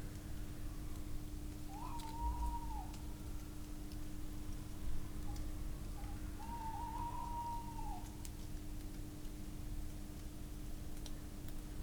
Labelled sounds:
Tawny Owl (Strix aluco)
- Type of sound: call